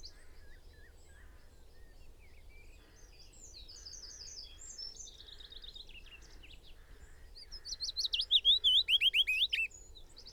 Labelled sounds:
Willow Warbler (Phylloscopus trochilus)